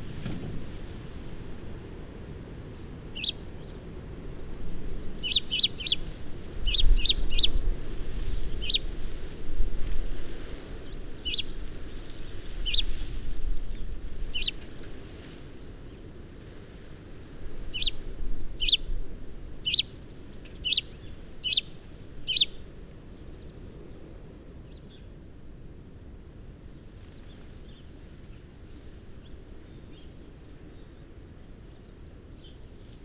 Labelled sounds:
Eurasian Tree Sparrow (Passer montanus)
- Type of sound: call